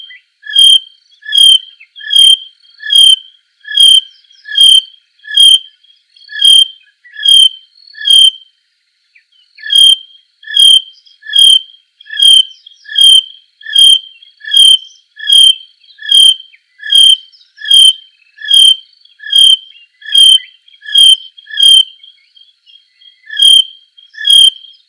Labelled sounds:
Barred Wren-Warbler (Calamonastes fasciolatus)
- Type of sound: call
- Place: Klerksdorp, Southern DC, North West, South Africa
- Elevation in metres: 1400
- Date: 2019-02-02 05:30
- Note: Bird calling from top of tree in thornveld